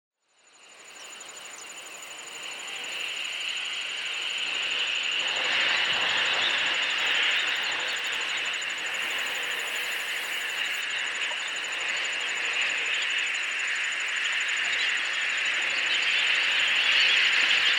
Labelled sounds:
Dunlin (Calidris alpina)
- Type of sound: call
- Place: Bombay Hook NWR, Smyrna, Kent County, Delaware, United States
- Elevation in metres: 0
- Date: 2017-10-24 12:00